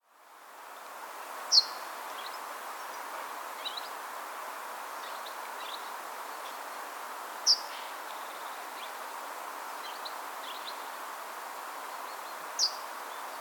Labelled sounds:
Yellowhammer (Emberiza citrinella)
- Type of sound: call
- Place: Vuosaari, Helsinki, Uusimaa, Finland
- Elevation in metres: 10
- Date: 2020-10-10 15:00
- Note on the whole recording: Three different "dsk" calls, most frequent a very soft one